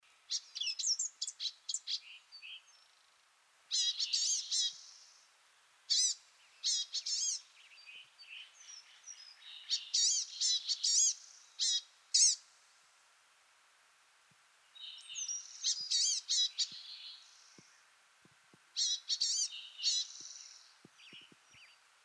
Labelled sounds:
Blue-grey Gnatcatcher (Polioptila caerulea)
- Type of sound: call, song
- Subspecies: obscura
- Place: Hunter Mountain, Death Valley National Park, Inyo County, United States
- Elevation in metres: 2000
- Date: 1998-05-11 07:00